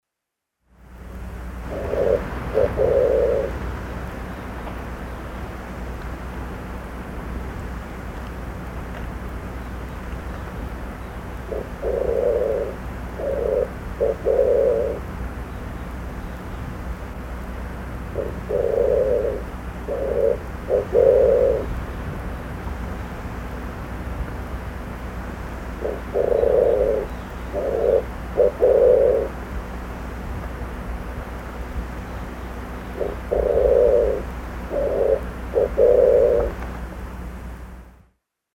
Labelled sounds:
Oriental Turtle Dove (Streptopelia orientalis)
- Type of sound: call, song
- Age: adult
- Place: Kathmandu, Shivapuri Reserve, Nepal
- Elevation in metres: 1600
- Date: 1990-03-19 13:30